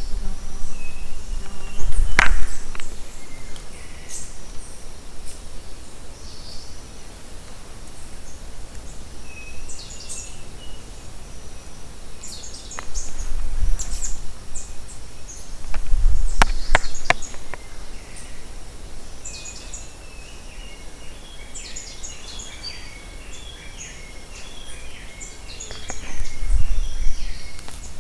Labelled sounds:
Emerald Tanager (Tangara florida)
- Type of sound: call